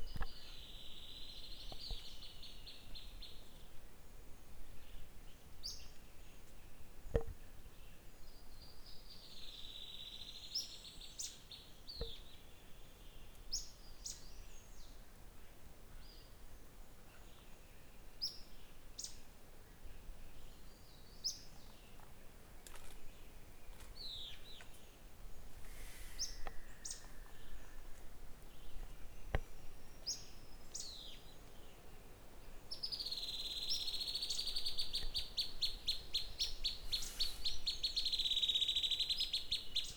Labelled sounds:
Lesser Woodcreeper (Xiphorhynchus fuscus)
- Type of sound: duet, song
- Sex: female, male
- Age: adult
- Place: San Pedro Department, Misiones Province, Argentina
- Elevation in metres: 650
- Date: 2016-10-16 07:00
- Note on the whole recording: Pareja con nido activo. La hembra lleva larvas de Lepidoptera al nido. El macho se acerca y luego se aleja